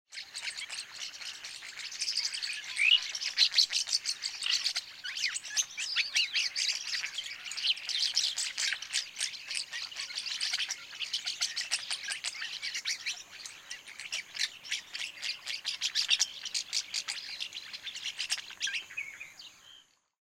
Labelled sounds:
Rosy Starling (Pastor roseus)
- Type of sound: call
- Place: Keoladeo National Park, Bharatpur, Rajasthan, India
- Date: 2019-04-06 08:30
- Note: Calls of a large group